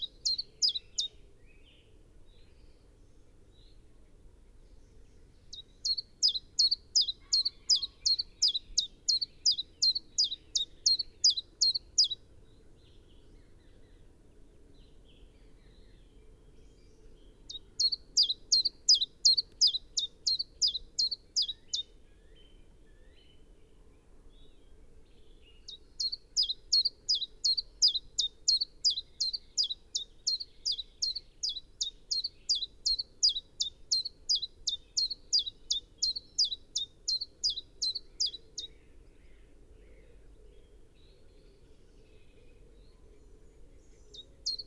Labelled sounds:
Common Chiffchaff (Phylloscopus collybita)
- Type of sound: song